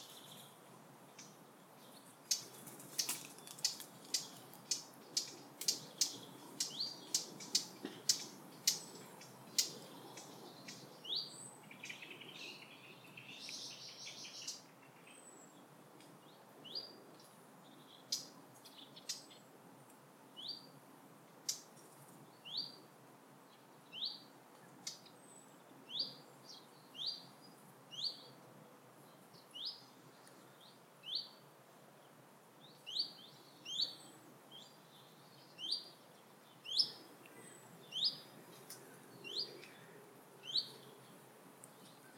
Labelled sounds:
Eurasian Blackcap (Sylvia atricapilla)
- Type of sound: call